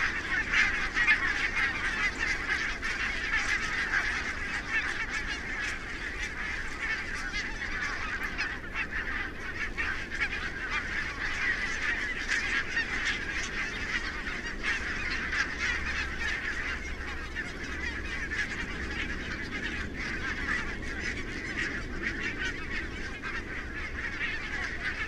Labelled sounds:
Barnacle Goose (Branta leucopsis)